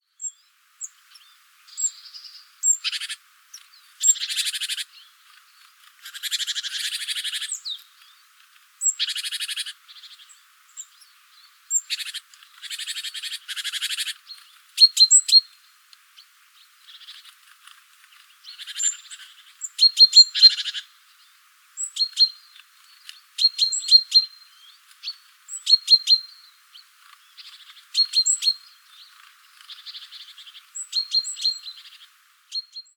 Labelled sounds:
Great Tit (Parus major)
- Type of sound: alarm call
- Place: Germany Riesewohld, Dithmarschen, Schleswig-Holstein, Germany
- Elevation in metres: 55
- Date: 2011-09-25